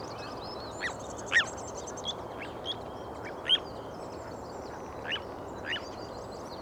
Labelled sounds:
Little Ringed Plover (Charadrius dubius)
- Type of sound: call, flight call
- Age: adult
- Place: Wijk bij Duurstede, Wijk bij Duurstede, Utrecht, Netherlands
- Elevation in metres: 4
- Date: 2021-04-14 7:31
- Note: Single bird, giving calls while landing close to the microphones. Olympus LS12 with 2 Primo mics